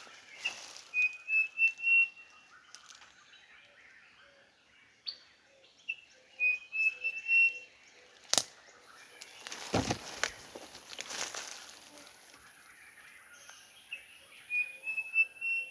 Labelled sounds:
Scaly-breasted Illadopsis (Illadopsis albipectus)